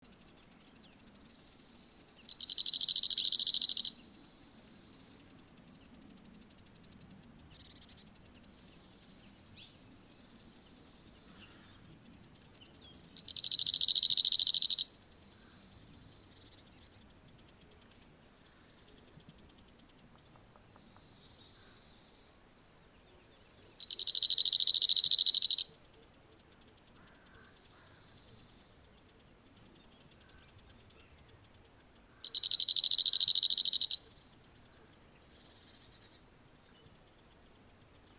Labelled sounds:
Cirl Bunting (Emberiza cirlus)
- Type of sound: song
- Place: Gesturi, Sardinia, Italy
- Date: 2007-04-08